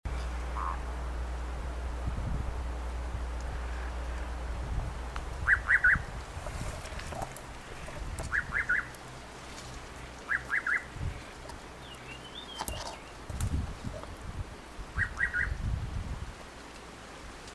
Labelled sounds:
Taiwan Scimitar Babbler (Pomatorhinus musicus)
- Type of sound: song
- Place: near Wulu, Taiwan
- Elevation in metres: 650
- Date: 2009-04-20
- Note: ID kindly confirmed by Chie-Jen (Jerome) Ko